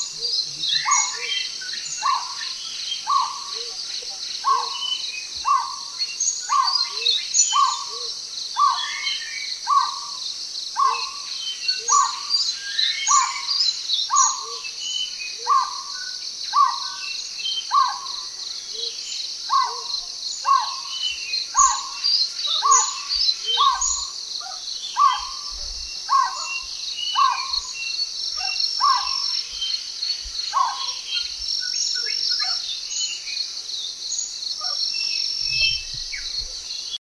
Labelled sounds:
Glittering Kingfisher (Caridonax fulgidus)